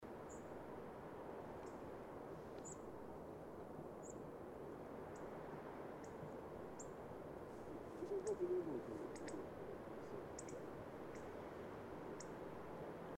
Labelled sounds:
Hawfinch (Coccothraustes coccothraustes)
- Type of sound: call
- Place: Acres Down, New Forest, Hampshire, England, United Kingdom
- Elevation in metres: 60
- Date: 2017-02-12 15:00